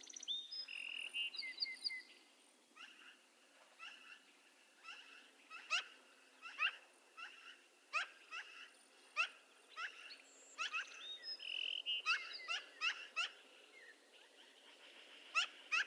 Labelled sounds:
Black-billed Magpie (Pica hudsonia)
- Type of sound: call